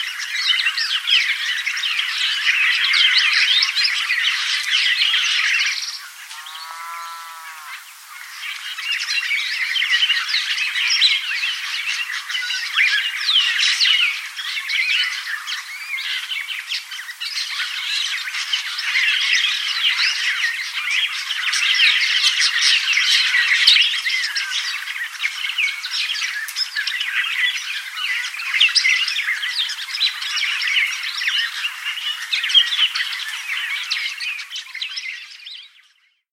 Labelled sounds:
Black-bellied Starling (Notopholia corusca)
- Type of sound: call